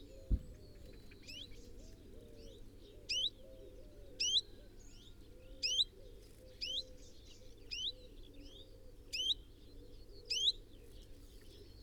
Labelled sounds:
Common Chiffchaff (Phylloscopus collybita)
- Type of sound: call